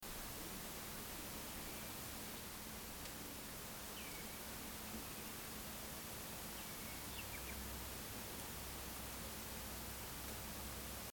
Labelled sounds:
Common Redshank (Tringa totanus)
- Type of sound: nocturnal flight call
- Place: Solsonès (near Sant Llorenç de Morunys), Lleida, Catalunya, Spain
- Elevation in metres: 950
- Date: 2021-04-29 23:46
- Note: Nocmig session - rainy night - Audiomoth 1.1.0